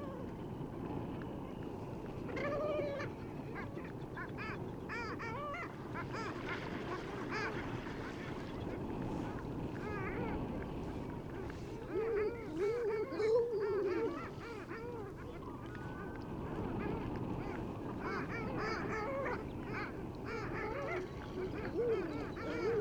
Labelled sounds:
King Eider (Somateria spectabilis)
- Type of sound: song